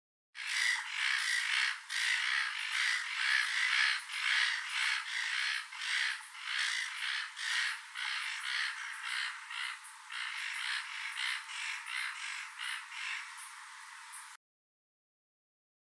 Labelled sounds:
Silver Gull (Chroicocephalus novaehollandiae)
- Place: Hollings Rd, Denmark (near Denmark), Shire of Denmark, Western Australia, Australia
- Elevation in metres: 10
- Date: 2020-12-08 16:00
- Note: Recording not modified significantly. Multiple birds (at least 15 or so) calling loudly around the recordist